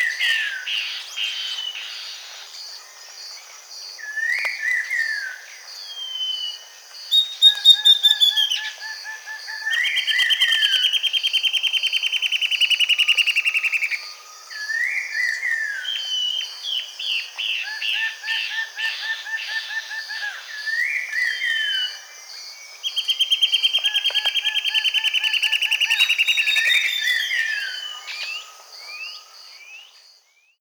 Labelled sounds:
White-browed Antbird (Myrmoborus leucophrys)
- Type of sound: song